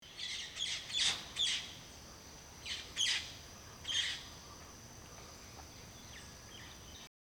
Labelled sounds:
Red-billed Parrot (Pionus sordidus)
- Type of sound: flight call
- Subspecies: antelius
- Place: Finca Cachicamo, Santa Ines - Caripe area, Monagas, Venezuela
- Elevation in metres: 900
- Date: 2014-08-14 17:00
- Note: 2 birds flying over the cabin of the farm